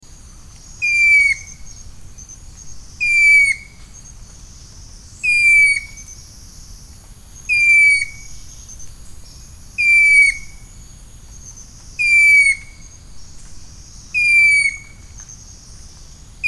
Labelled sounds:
Rufous-crowned Antpitta (Pittasoma rufopileatum)
- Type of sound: song
- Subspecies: rufopileatum
- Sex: male
- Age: adult
- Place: Reserva Mangaloma, Pichincha, Ecuador
- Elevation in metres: 800
- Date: 2010-01-27 12:00